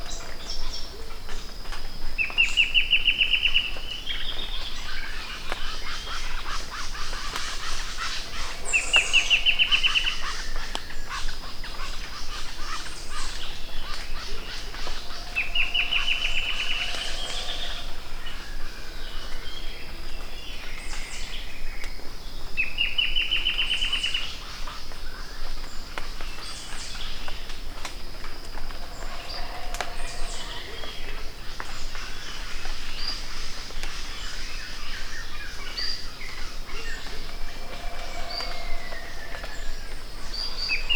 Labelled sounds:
Dusky Antbird (Cercomacroides tyrannina)
- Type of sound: song
- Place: Pooks Hill Lodge (near Springfield), Cayo District, Belize
- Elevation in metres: 90
- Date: 2023-04-21 05:35